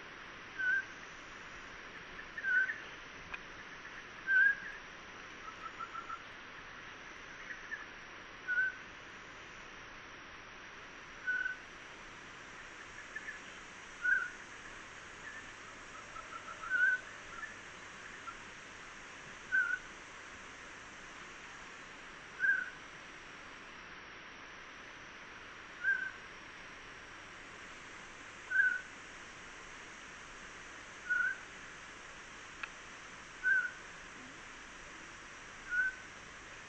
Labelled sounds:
Equatorial Akalat (Sheppardia aequatorialis)